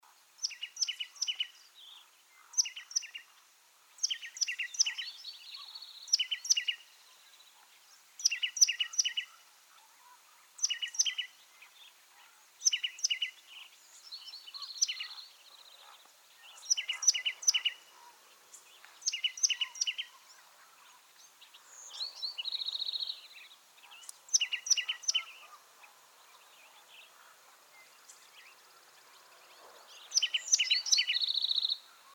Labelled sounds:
Oak Titmouse (Baeolophus inornatus)
- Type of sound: call, song
- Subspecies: affabilis
- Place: Baldwin Lake, San Bernardino, California, United States
- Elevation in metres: 2200
- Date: 2000-05-24
- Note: Doble, near Baldwin Lake